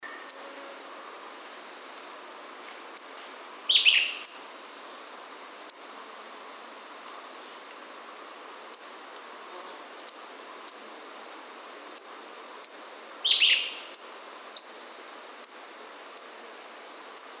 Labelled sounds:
Grey-bellied Tesia (Tesia cyaniventer)
- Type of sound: call
- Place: Ta Nung Valley Da Lat, Lam Dong, Vietnam
- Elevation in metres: 1200
- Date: 2013-03-07 09:39